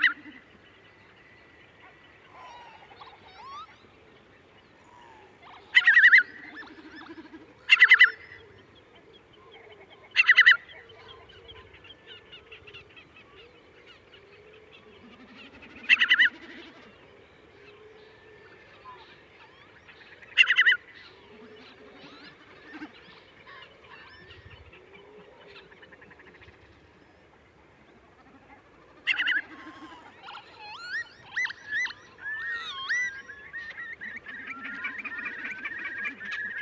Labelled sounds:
Eurasian Curlew (Numenius arquata)